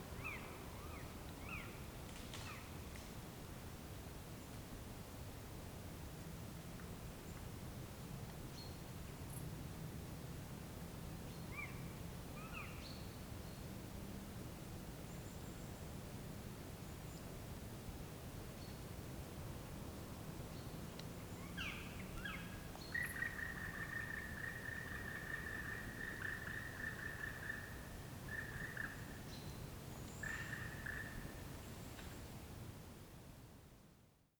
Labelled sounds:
Black Woodpecker (Dryocopus martius)